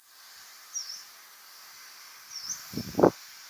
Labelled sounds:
Yellow-browed Warbler (Phylloscopus inornatus)
- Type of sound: call
- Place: Bempton Cliffs, East Riding of Yorkshire, England, United Kingdom
- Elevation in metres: 90
- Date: 2020-09-30 10:30